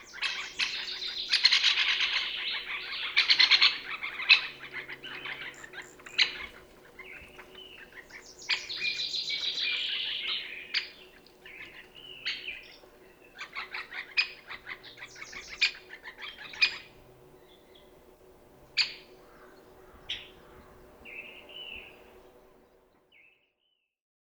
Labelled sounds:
Great Spotted Woodpecker (Dendrocopos major)
- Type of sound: alarm call